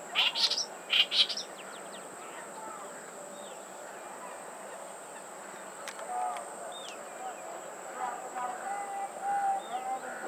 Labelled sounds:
Clamorous Reed Warbler (Acrocephalus stentoreus)
- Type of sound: song